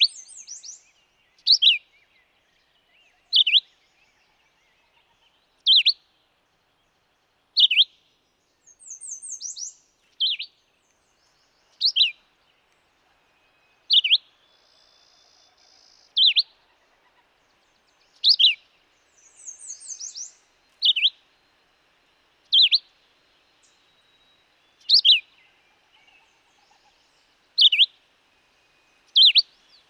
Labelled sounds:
Philadelphia Vireo (Vireo philadelphicus)
- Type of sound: song